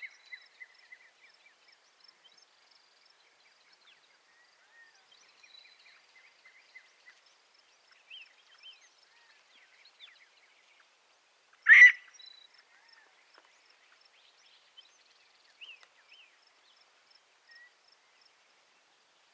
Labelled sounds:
Scaled Quail (Callipepla squamata)